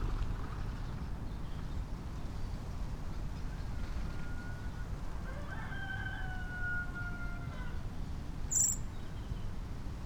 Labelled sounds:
Common Blackbird (Turdus merula)
- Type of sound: call